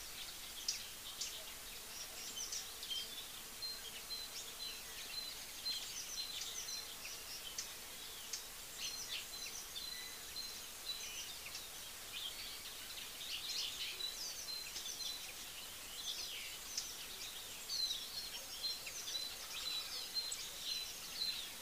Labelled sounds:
Common Linnet (Linaria cannabina)